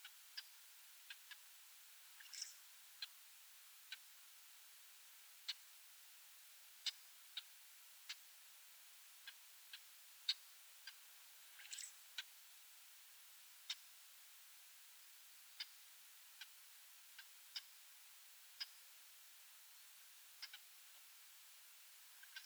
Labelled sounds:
Brewer's Blackbird (Euphagus cyanocephalus)
- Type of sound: call